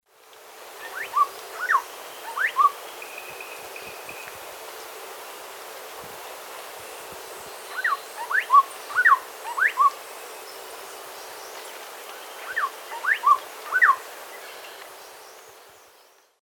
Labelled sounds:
Plain-tailed Wren (Pheugopedius euophrys)
- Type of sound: song, song (hesitant)
- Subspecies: atriceps
- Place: Zamora-Chinchipe: Tapichalaca reserve, Quebrada Honda, Ecuador
- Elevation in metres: 2400